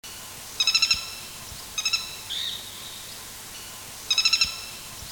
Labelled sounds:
Himalayan Flameback (Dinopium shorii)
- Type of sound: flight call
- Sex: female
- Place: Sauraha, central region, Nepal
- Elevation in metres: 180
- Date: 1987-01-11 12:00